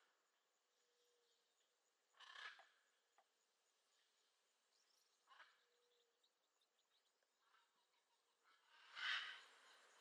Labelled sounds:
Blue-throated Piping Guan (Pipile cumanensis)
- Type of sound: song